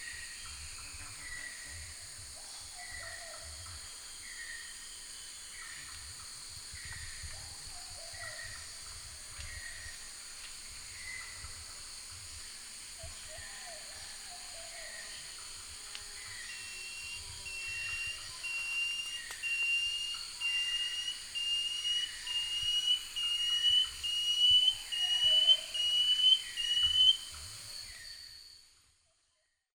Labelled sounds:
Banded Antbird (Dichrozona cincta)
- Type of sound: song